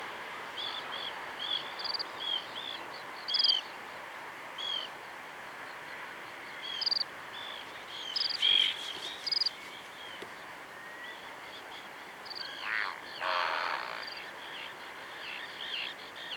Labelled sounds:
Temminck's Stint (Calidris temminckii)
- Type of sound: flight call
- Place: Hyères, Var, Provence-Alpes-Côte d'Azur, France
- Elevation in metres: 0
- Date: 2017-09-10 07:30